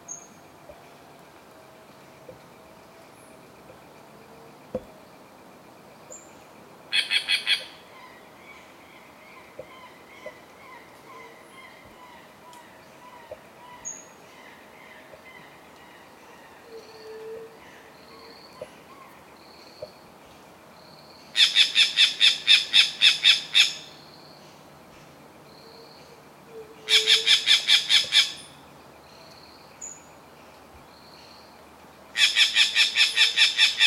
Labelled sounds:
Green Jay (Cyanocorax luxuosus)